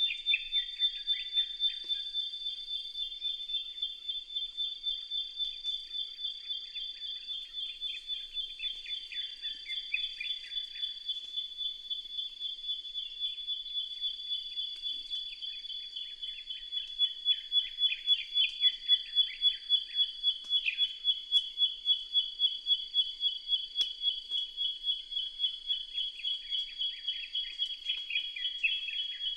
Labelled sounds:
Olive-green Camaroptera (Camaroptera chloronota)
- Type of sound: song